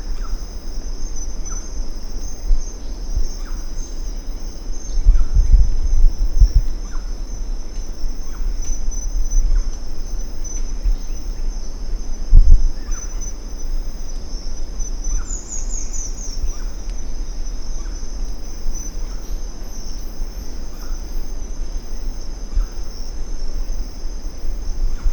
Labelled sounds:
Stresemann's Bristlefront (Merulaxis stresemanni)
- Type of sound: call